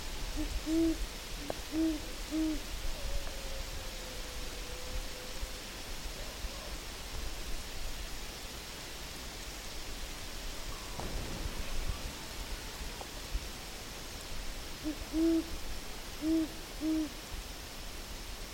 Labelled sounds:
Great Horned Owl (Bubo virginianus)
- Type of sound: song
- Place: Finca Ardea Alba Robles, Jinotega, Nicaragua
- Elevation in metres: 950
- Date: 2015-09-15 18:00
- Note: Woodland, at middle canopy level. The bird flow away as I got closer